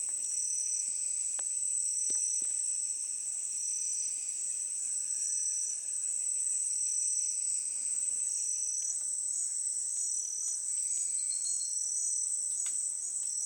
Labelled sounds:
Double-banded Pygmy Tyrant (Lophotriccus vitiosus)
- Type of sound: call
- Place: Porto Alegre Primary Forest, Brazil
- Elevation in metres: 120
- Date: 2018-07-20 09:26